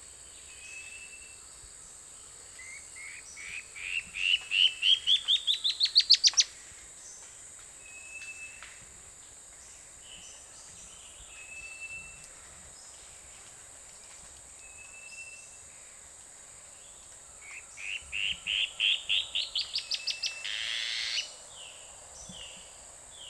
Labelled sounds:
Dusky-throated Antshrike (Thamnomanes ardesiacus)